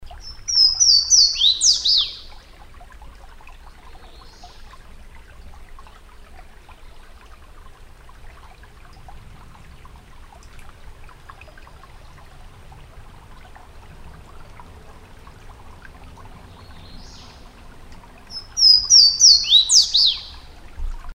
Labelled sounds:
Swainson's Warbler (Limnothlypis swainsonii)
- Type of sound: song
- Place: Schoolhouse Gap Trail, Great Smoky Mountains National Park, Tennessee, United States
- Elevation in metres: 500
- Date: 2012-06-13
- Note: 1st territory male about 100 yards in from the trail head in Rhododendron thicket